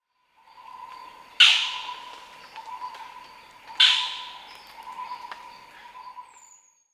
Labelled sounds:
Indian Roller (Coracias benghalensis)
- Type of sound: call
- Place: Huai Kha Khaeng Wildlife Sanctuary, Mae Poen District, Nakhon Sawan, Thailand
- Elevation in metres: 220
- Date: 2015-12-02 08:30